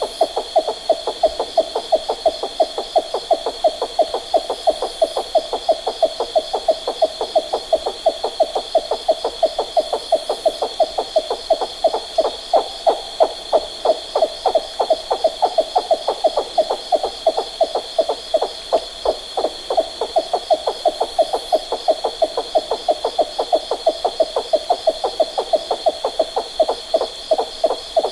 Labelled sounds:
Sumba Boobook (Ninox rudolfi)
- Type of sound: song